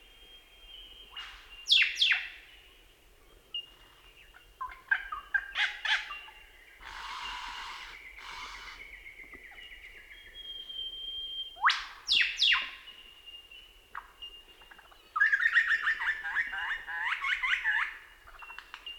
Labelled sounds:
Superb Lyrebird (Menura novaehollandiae)
- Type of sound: song